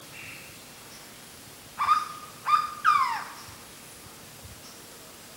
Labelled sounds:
Hooded Berryeater (Carpornis cucullata)
- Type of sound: song
- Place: Intervales National Park, Sao Paulo, Brazil
- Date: 2004-08-06 07:45
- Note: ID certainty 100%. (Archiv. tape 331 side B track 35 seq. A)